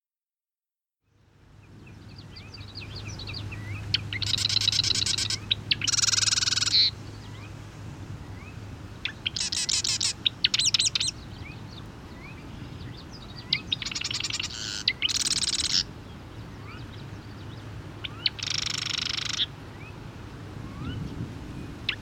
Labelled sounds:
Marsh Wren (Cistothorus palustris)
- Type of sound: song
- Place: Vanderhoof, Bulkley-Nechako, British Columbia, Canada
- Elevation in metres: 750
- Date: 2019-05-19 14:30
- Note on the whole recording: Recorded in a low wetland area adjacent to farm fields surrounded by mixed forest